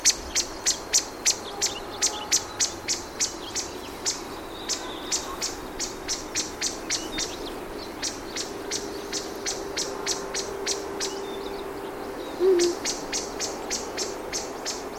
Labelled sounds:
Chestnut Thrush (Turdus rubrocanus)
- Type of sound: call
- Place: Ganggongling Pass, Jiuzhaigou-Songpan highway, Sichuan, China
- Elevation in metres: 3600
- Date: 2015-05-31 08:00